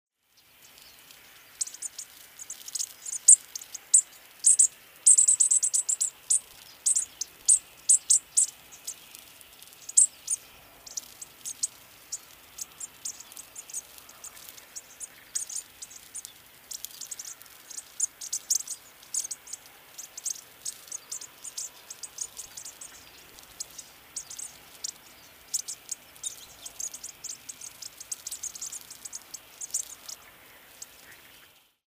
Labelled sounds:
American Bushtit (Psaltriparus minimus)
- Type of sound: call
- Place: Dairymart Ponds, San Diego County, California, United States
- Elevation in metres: 10
- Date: 2018-11-04 07:32
- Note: dozen